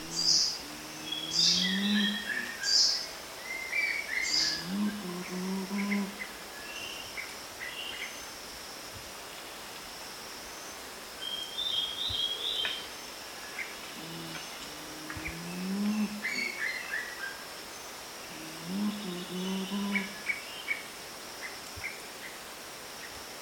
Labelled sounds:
Crestless Curassow (Mitu tomentosum)
- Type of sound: song
- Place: Sistemas de Trilhas do PPBio, Parque Nacional do Viruá, Caracaraí, Roraima, Brazil
- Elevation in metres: 80
- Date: 2018-03-19 07:00